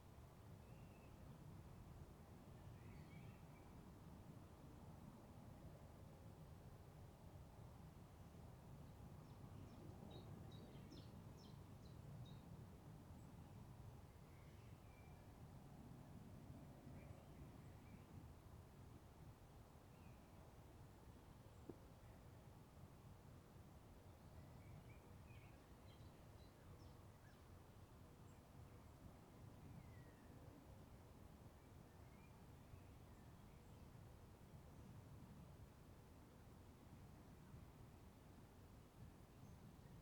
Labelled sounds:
Common Chiffchaff (Phylloscopus collybita)